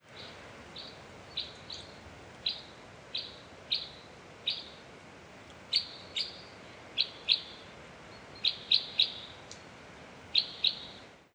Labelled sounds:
Red Crossbill (Loxia curvirostra)
- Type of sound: flight call
- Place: Umeå stad, Västerbottens län, Sweden
- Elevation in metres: 10
- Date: 2022-03-01 11:00